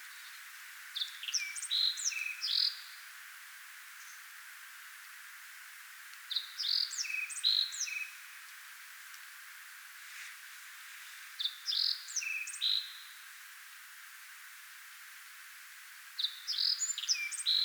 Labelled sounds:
Black-faced Bunting (Emberiza spodocephala)
- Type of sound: song